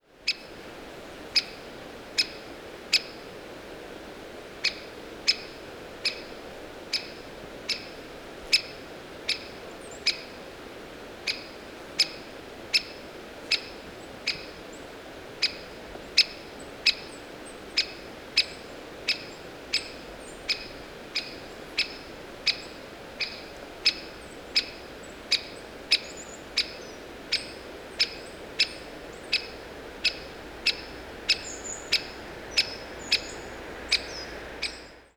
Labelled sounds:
Great Spotted Woodpecker (Dendrocopos major)
- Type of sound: call
- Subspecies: parroti
- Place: Asco, Haute-Corse, Corse, France
- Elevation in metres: 1400
- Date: 2014-09-13 17:41
- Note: probably different bird than in XC246007